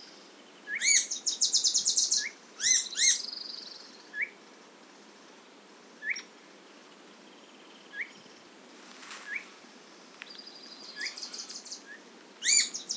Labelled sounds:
Hairy Woodpecker (Leuconotopicus villosus)